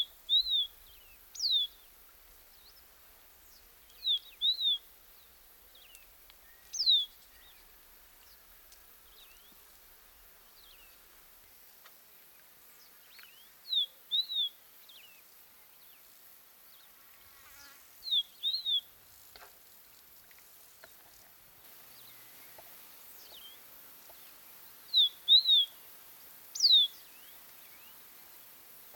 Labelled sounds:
Ibera Seedeater (Sporophila digiacomoi)
- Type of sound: song